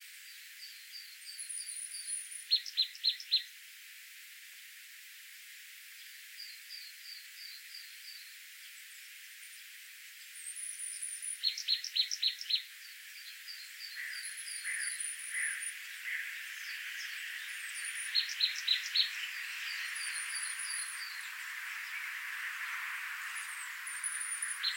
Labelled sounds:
Marsh Tit (Poecile palustris)
- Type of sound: call
- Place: Neuburg-Schrobenhausen (near Neuburg), Oberbayern, Bayern, Germany
- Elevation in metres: 380
- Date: 2015-03-25 10:30